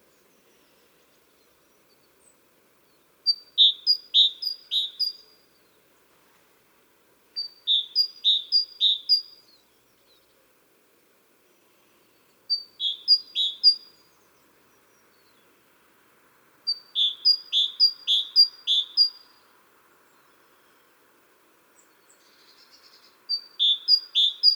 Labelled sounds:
Great Tit (Parus major)
- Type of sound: song